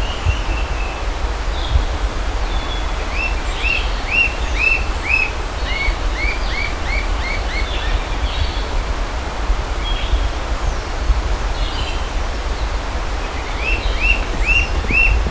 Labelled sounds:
Brown-billed Scythebill (Campylorhamphus pusillus)
- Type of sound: song